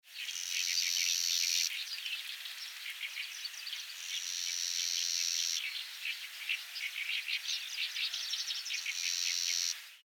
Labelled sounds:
Chinese Bush Warbler (Locustella tacsanowskia)
- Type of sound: song
- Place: Beijing, Beijing Shi, China
- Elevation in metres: 40
- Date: 2019-05-29 05:40